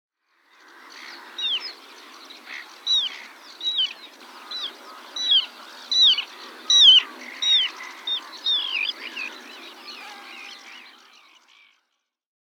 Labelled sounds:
Common Tern (Sterna hirundo)
- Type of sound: call
- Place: Maldon District, Essex, England, United Kingdom
- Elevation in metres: 0
- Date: 2022-05-04 10:00